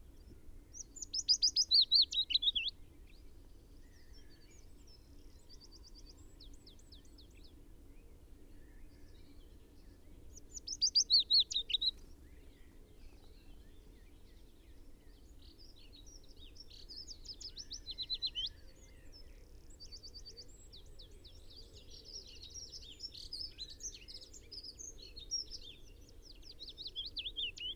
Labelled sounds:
Willow Warbler (Phylloscopus trochilus)
- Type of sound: song